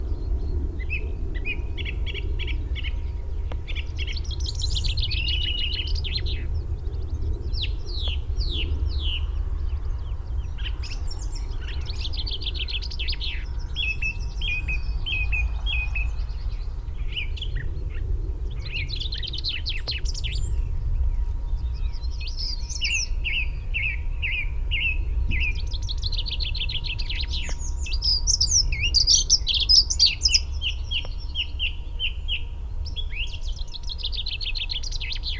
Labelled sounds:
Song Thrush (Turdus philomelos)
- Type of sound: song
- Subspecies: clarkei
- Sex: male
- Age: adult
- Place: Ryedale District, (near Weaverthorpe), North Yorkshire, England, United Kingdom
- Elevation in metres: 120
- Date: 2020-03-11 06:45
- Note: Song thrush song ... parabolic dpa 4060s to MixPre3 ... not filtered ... background noise